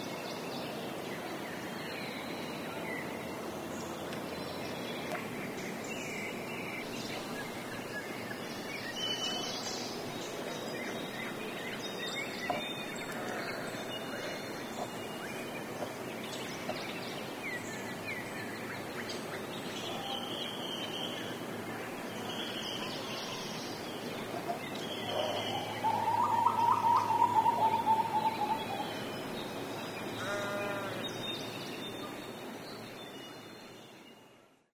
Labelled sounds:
Blue-throated Motmot (Aspatha gularis)
- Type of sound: song